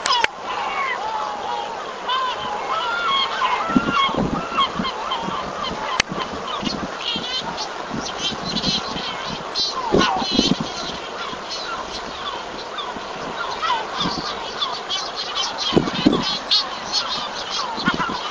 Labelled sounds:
Cory's Shearwater (Calonectris borealis)
- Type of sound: song